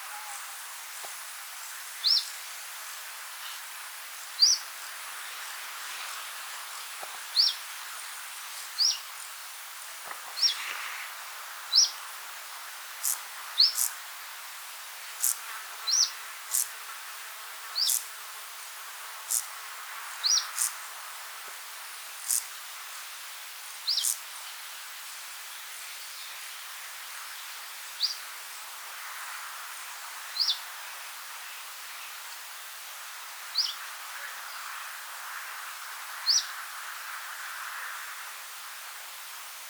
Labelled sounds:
Common Chiffchaff (Phylloscopus collybita)
- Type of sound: call